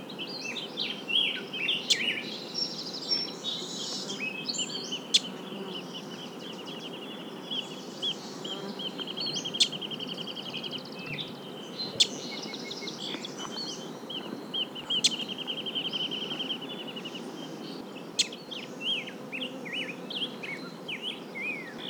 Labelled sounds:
Wilson's Warbler (Cardellina pusilla)